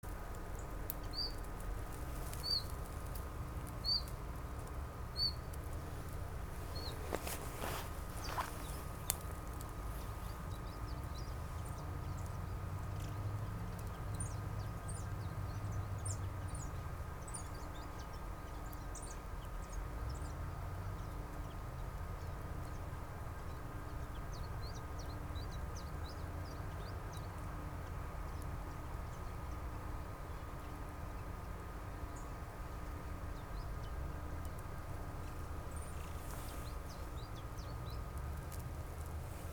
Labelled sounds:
Common Chiffchaff (Phylloscopus collybita)
- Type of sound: call, song
- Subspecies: fulvescens
- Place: Novocheboksarsk, gorod Novocheboksarsk, Chuvashia, Russian Federation
- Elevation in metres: 50
- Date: 2013-09-15 08:30